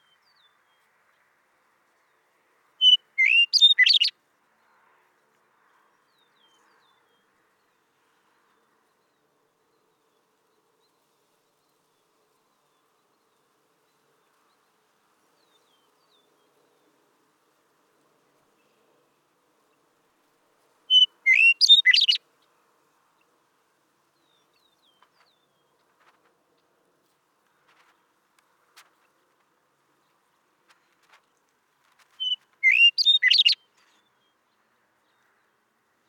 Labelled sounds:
Western Meadowlark (Sturnella neglecta)
- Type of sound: song